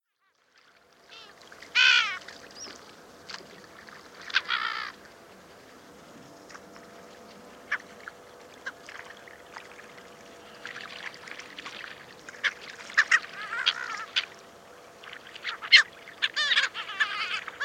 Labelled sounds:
Slender-billed Gull (Chroicocephalus genei)
- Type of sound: call
- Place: El Baix Ebre (near L'Ampolla), Tarragona, Catalunya, Spain
- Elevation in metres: 0
- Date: 2020-01-11 09:00
- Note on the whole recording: Calls from a feeding group